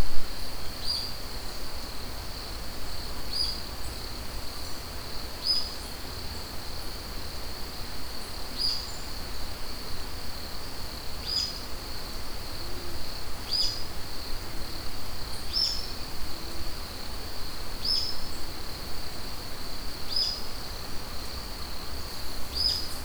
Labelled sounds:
Scaly-throated Foliage-gleaner (Anabacerthia variegaticeps)
- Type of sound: call
- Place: Cerro Paraguas, Carr Hacia San Vito, Puntarenas, Costa Rica
- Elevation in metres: 1500
- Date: 2023-07-29 08:30